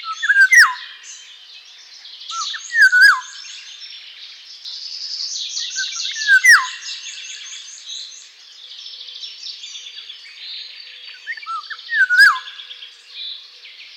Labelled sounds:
Eurasian Golden Oriole (Oriolus oriolus)
- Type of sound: song